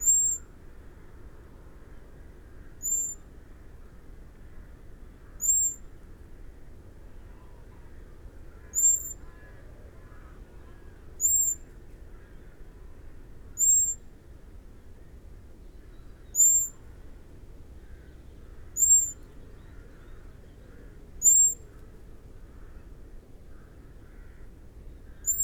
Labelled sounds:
Common Blackbird (Turdus merula)
- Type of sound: call